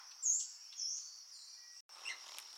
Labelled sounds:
White-whiskered Hermit (Phaethornis yaruqui)
- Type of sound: call
- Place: San Miguel de los Bancos (near Los Bancos), Los Bancos Canton, Pichincha, Ecuador
- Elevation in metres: 1200
- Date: 2023-09-18 17:30
- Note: at milpe feeders